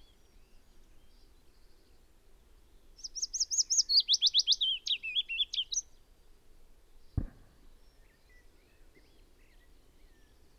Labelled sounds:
Willow Warbler (Phylloscopus trochilus)
- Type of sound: song